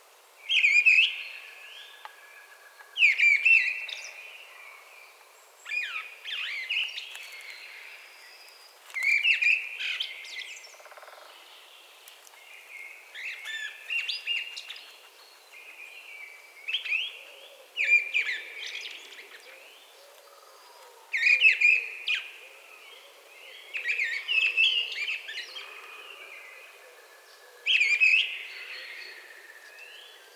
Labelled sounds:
Mistle Thrush (Turdus viscivorus)
- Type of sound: song